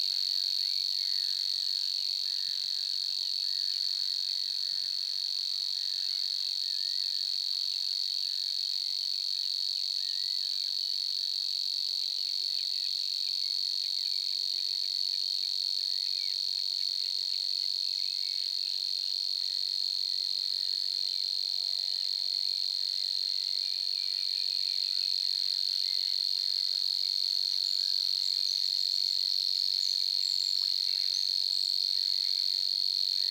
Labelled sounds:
Savi's Warbler (Locustella luscinioides)
- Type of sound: song